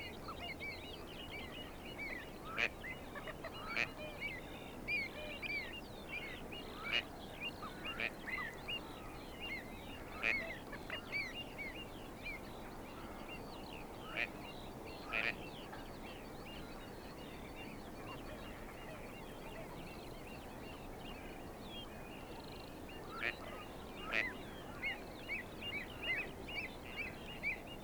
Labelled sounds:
Gadwall (Mareca strepera)
- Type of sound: call